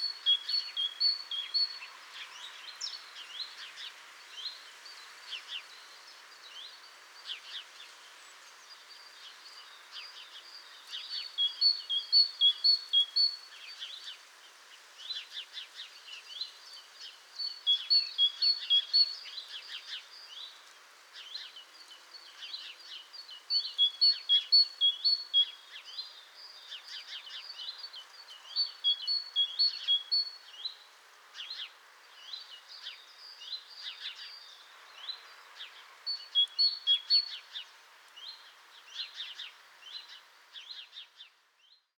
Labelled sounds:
Great Tit (Parus major)